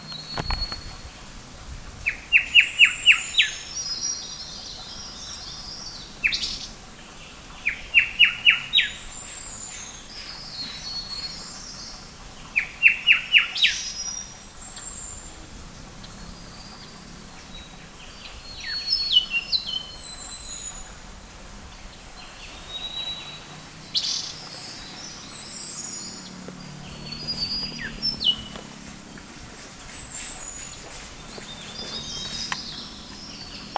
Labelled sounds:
Bornean Whistler (Pachycephala hypoxantha)
- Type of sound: call, song
- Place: Mount Kinabalu, Mempening Trail, Sabah, Borneo, Malaysia
- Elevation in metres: 1600
- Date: 2017-04-12 08:30
- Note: Bird not seen well